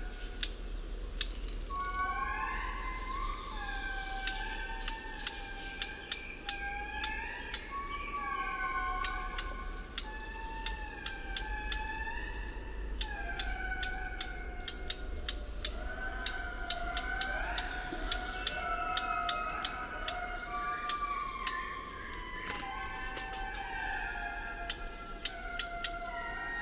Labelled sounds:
Malagasy Brush Warbler (Nesillas typica)
- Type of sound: call